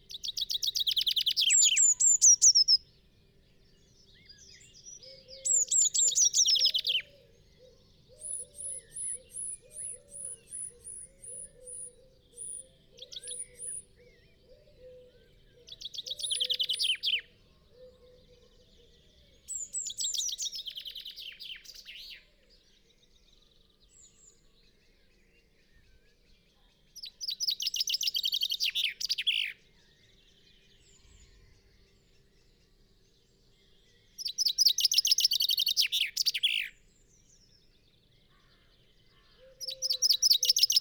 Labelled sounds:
Eurasian Blue Tit (Cyanistes caeruleus)
- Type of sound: song